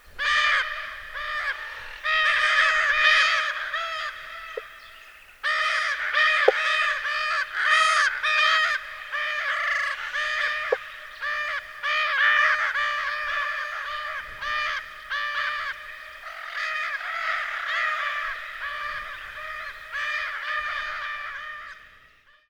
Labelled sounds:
Lear's Macaw (Anodorhynchus leari)
- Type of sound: canto em voo